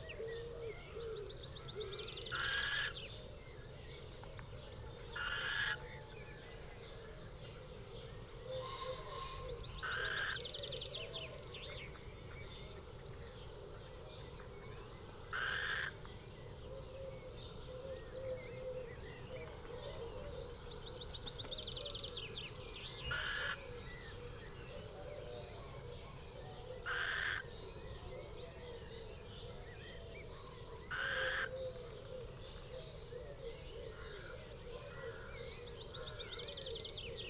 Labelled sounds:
Little Owl (Athene noctua)
- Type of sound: call